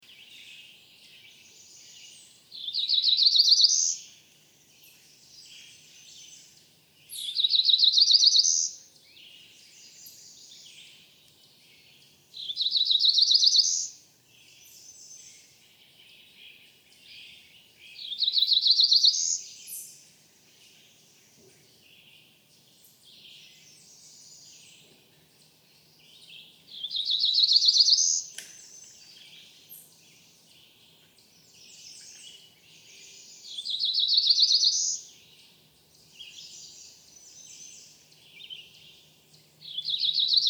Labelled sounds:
Cerulean Warbler (Setophaga cerulea)
- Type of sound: song
- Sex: male
- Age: adult
- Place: Skinner State Park (near Hadley), Hampshire County, Massachusetts, United States
- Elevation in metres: 280
- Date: 2020-06-02 08:00